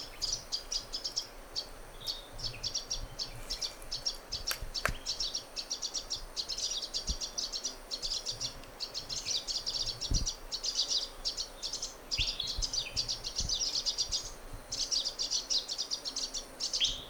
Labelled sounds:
Crimson-backed Sunbird (Leptocoma minima)
- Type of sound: call